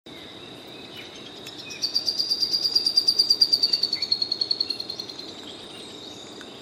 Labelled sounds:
Buff-fronted Foliage-gleaner (Dendroma rufa)
- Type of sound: song
- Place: Foz do Iguaçu, Foz do Iguaçu, Paraná, Brazil
- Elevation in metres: 180
- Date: 2017-09-22 07:00